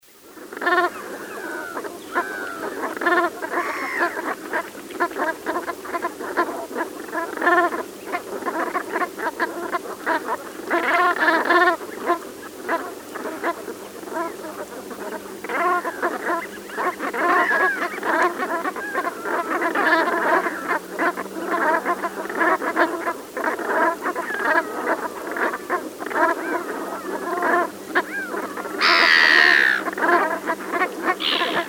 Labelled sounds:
Brant Goose (Branta bernicla)
- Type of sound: call
- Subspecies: bernicla
- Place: Mandø Isle, Nationalpark Vadehavet (near Ribe), Esbjerg Municipality, Syddanmark, Denmark
- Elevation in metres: 0
- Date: 2013-09-28 11:30
- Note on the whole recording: Display calls with aggression between feeding family groups. A deep distant motor engine has been filtered (below 250 Hz). Noise from the flock of geese feeding on animals in the tidal mud